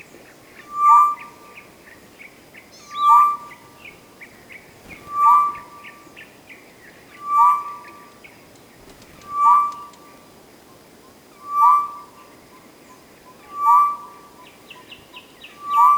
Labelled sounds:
Tropical Boubou (Laniarius major)
- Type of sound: song
- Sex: female, male
- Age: adult
- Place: Highridge (near Nairobi), Westlands, Nairobi County, Kenya
- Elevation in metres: 1700
- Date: 2023-06-08 07:00